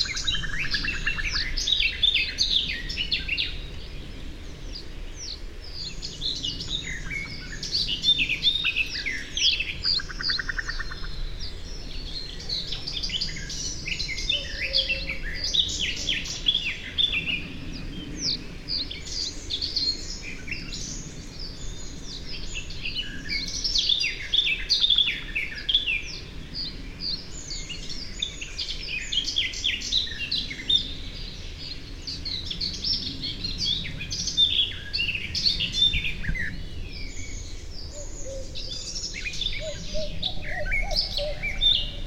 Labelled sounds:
Garden Warbler (Sylvia borin)
- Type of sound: song